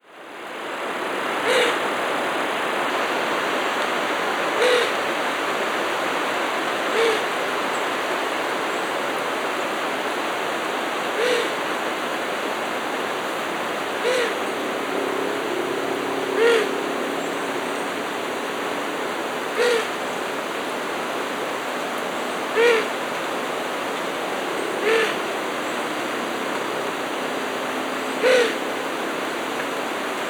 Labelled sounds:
Bay Coucal (Centropus celebensis)
- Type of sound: call
- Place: Gunung Mahawu, Minahasa, North Sulawesi, Indonesia
- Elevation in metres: 1200
- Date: 2023-07-30 15:20